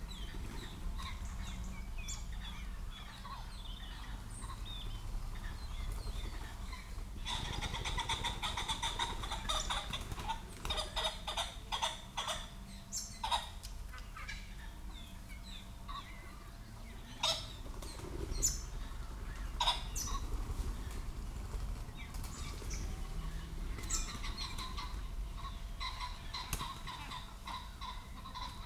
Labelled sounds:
Common Pheasant (Phasianus colchicus)